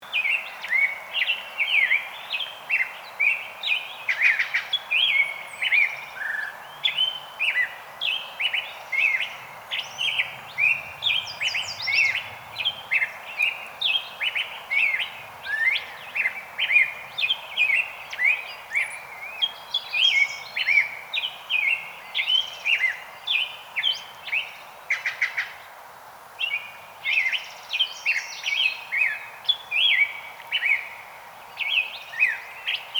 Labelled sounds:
Black-headed Grosbeak (Pheucticus melanocephalus)
- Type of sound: song
- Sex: male
- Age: adult
- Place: Davis Creek Regional Park, Washoe County, Nevada, United States
- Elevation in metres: 1600
- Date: 2020-06-30 10:00
- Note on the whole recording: about 15m away in Jeffrey pine forest near a pond surrounded by willow thickets